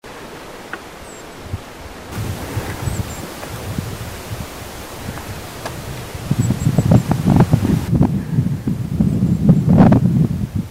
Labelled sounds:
Short-tailed Grasswren (Amytornis merrotsyi)
- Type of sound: call
- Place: Flinders Ranges, South Australia, Australia
- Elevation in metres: 240
- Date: 2015-05-31 07:30